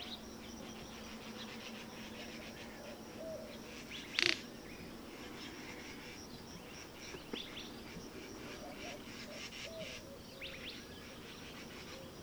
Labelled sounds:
Greater Roadrunner (Geococcyx californianus)
- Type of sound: bill rattle